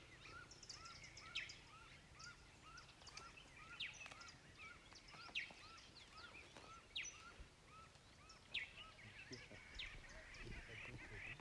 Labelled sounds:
Common Scimitarbill (Rhinopomastus cyanomelas)
- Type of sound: song